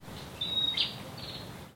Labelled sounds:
Ashy Tailorbird (Orthotomus ruficeps)
- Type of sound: call
- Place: Pulau Dua NR, Kasemen (near Serang City), Kota Serang, Banten, Indonesia
- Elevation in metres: 10
- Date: 2015-02-21 11:00
- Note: Mangrove forest